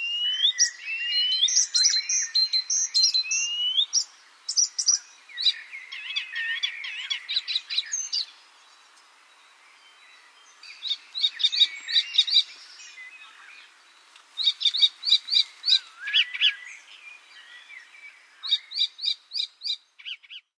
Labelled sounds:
Icterine Warbler (Hippolais icterina)
- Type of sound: song